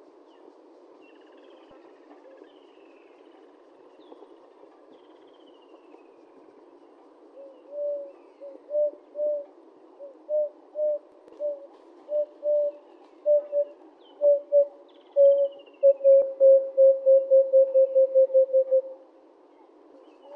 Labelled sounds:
Emerald-spotted Wood Dove (Turtur chalcospilos)
- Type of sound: song